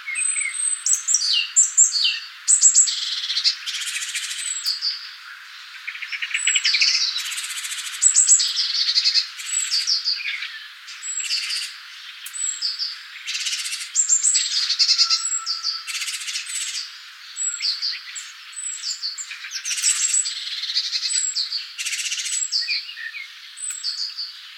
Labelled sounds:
Eurasian Blue Tit (Cyanistes caeruleus)
- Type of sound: call